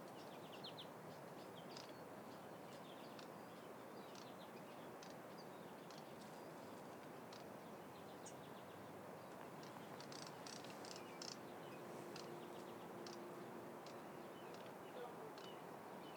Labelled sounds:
Wrentit (Chamaea fasciata)
- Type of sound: song